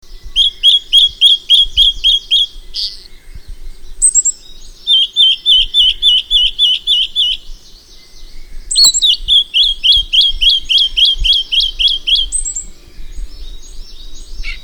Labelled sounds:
Zappey's Flycatcher (Cyanoptila cumatilis)
- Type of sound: song
- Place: Xialongmen National Forest Reserve, Beijing, China